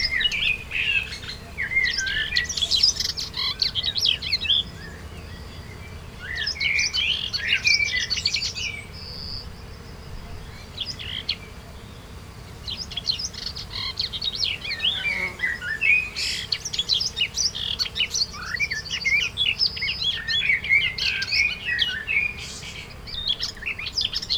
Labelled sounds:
Garden Warbler (Sylvia borin)